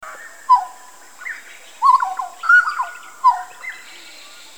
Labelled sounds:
Black-backed Butcherbird (Cracticus mentalis)
- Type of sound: song
- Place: Wayau, Indonesia
- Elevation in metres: 8
- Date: 2019-08-29 07:42